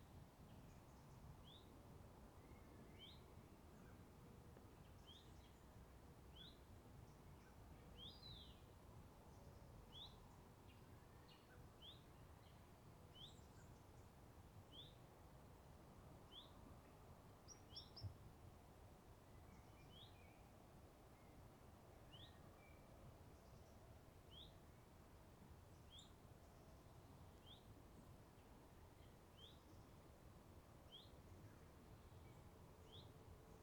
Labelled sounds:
Common Chiffchaff (Phylloscopus collybita)